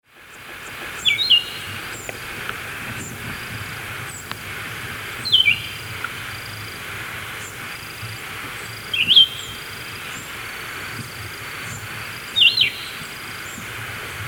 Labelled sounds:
Andean Solitaire (Myadestes ralloides)
- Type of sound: song
- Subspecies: venezuelensis
- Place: Napo: Cord. de los Guacamayos (1700-1800 m), Ecuador
- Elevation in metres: 1900
- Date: 1995-11-24 16:45